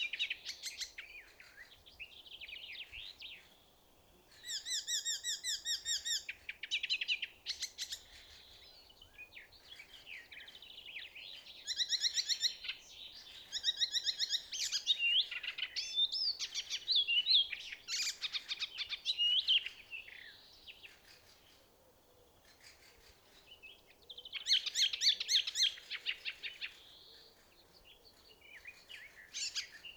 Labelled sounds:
Icterine Warbler (Hippolais icterina)
- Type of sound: song